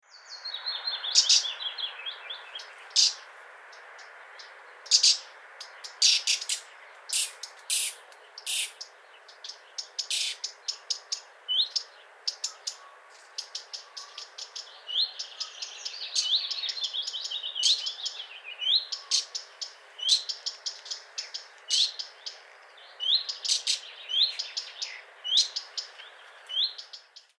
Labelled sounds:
Common Redstart (Phoenicurus phoenicurus)
- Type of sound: alarm call, call
- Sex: female
- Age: juvenile
- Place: Mława, mławski, mazowieckie, Poland
- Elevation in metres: 130
- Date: 2015-06-06 19:00